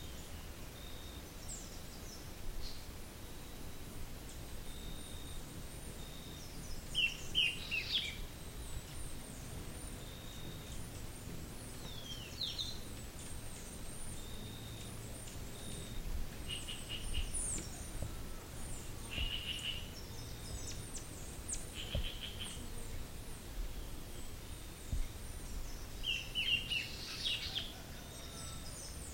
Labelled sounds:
Klages's Antbird (Drymophila klagesi)
- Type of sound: song